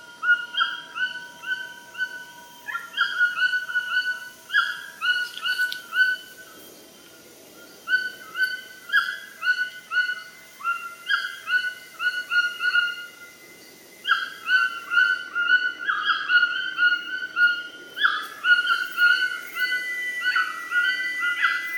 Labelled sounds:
White-throated Toucan (Ramphastos tucanus)